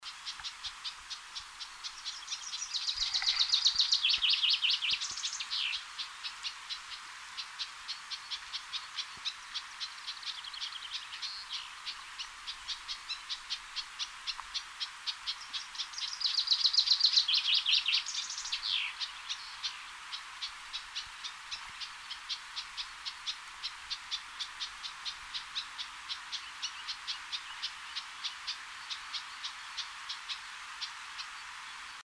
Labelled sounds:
Garden Warbler (Sylvia borin)
- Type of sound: call
- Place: Echinger Stausee, Lower Bavaria, Bavaria, Germany
- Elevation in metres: 400
- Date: 2017-05-03 10:00